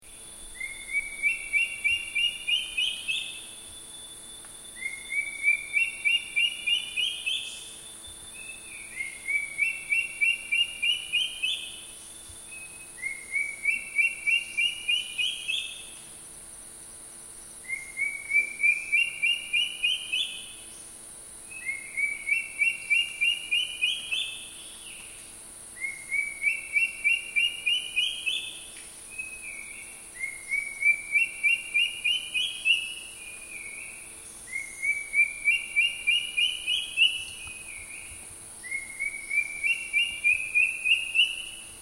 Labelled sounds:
Philippine Drongo-Cuckoo (Surniculus velutinus)
- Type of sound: song
- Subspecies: velutinus
- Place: Mindanao; Zamboanga, Pasonanca Watershed Reserve, Cabonegro, Philippines
- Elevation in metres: 650
- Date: 2009-12-10
- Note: Previously published on AVoCet as AV10987. Certainty: 100%. ID determined by: not specifically indicated; recordist normally sees birds recorded and indicates if any question. GPS: estimate from Google Earth